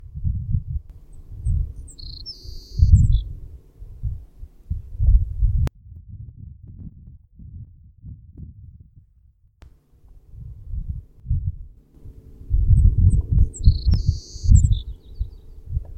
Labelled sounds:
Savannah Sparrow (Passerculus sandwichensis)
- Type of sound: song
- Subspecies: anthinus
- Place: Palmer Hayflats, Matanuska-Susitna, Alaska, United States
- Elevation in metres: 0
- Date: 2017-05-26 15:30